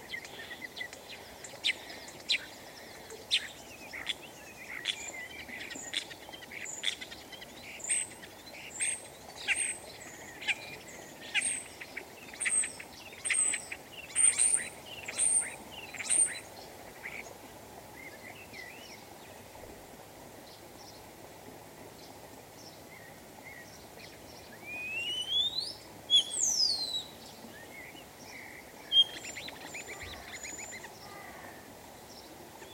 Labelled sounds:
Common Starling (Sturnus vulgaris)